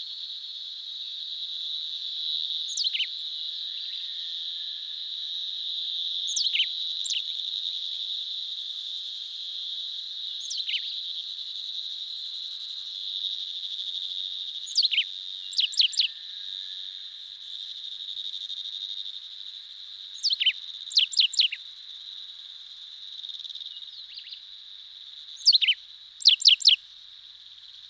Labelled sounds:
Rusty Sparrow (Aimophila rufescens)
- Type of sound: song